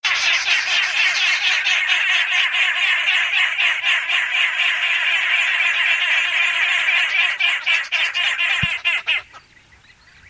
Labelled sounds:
Arrow-marked Babbler (Turdoides jardineii)
- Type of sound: call
- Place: Zaagkuildrift road to Kgomo-Kgomo, Gauteng, South Africa
- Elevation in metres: 1000
- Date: 2015-12-13 05:00
- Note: A group of these Arrow-marked Babblers seen moving between trees and in the early morning before sunrise on a hot summers day